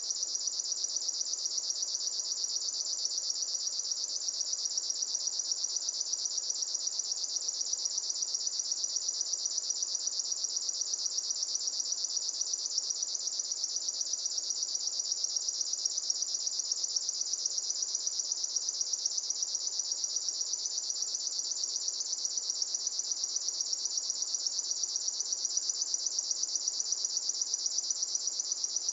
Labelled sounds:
River Warbler (Locustella fluviatilis)
- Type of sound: song